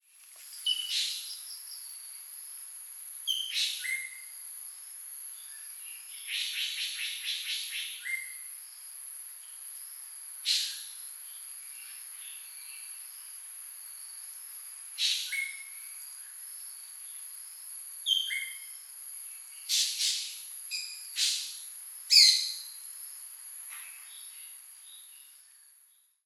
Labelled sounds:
Crow-billed Drongo (Dicrurus annectens)
- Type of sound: call, subsong
- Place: BirdLife International (Asia) Office, Singapore
- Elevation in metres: 10
- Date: 2022-03-15 17:30